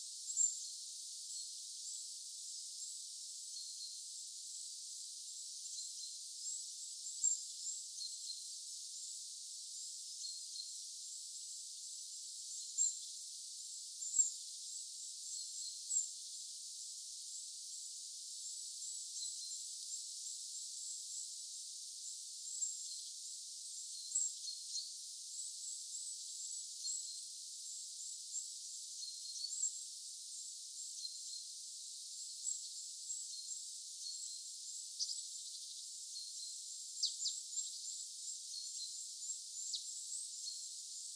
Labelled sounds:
Goldcrest (Regulus regulus)
- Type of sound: call